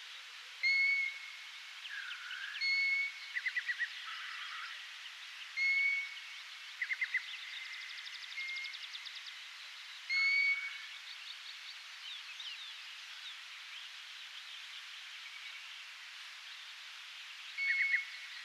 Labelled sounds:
European Golden Plover (Pluvialis apricaria)
- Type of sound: alarm call